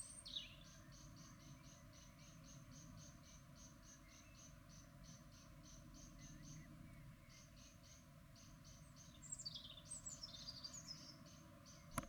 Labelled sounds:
Common Blackbird (Turdus merula)